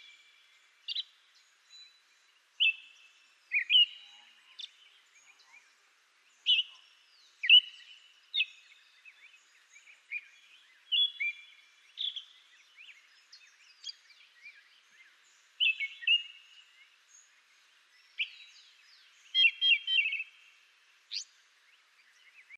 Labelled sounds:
Black Thrush (Turdus infuscatus)
- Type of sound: song